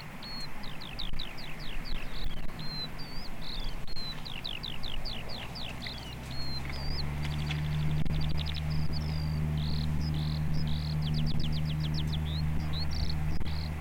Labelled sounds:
Eurasian Skylark (Alauda arvensis)
- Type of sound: Recorded on a Marantz PMD661 recorder using a Sennheiser ME66 microphone. playback-used:no